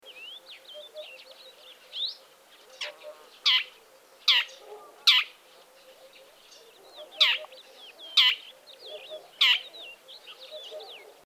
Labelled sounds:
Isabelline Shrike (Lanius isabellinus)
- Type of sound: call
- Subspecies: isabellinus
- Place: South of Dalanzadgad (marshy area) Umnugovi, Mongolia
- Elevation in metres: 1500
- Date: 2017-05-25 06:31